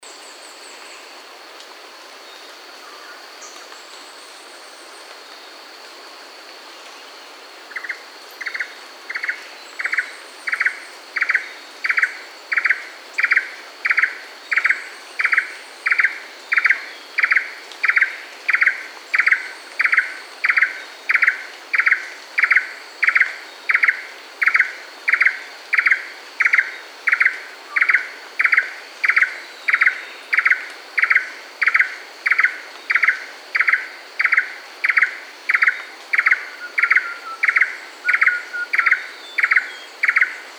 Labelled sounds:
Blue-eared Barbet (Psilopogon duvaucelii)
- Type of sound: song
- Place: Bakalalan-Bario Rd, Sarawak, Indonesia
- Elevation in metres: 1100
- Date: 2014-04-15 08:06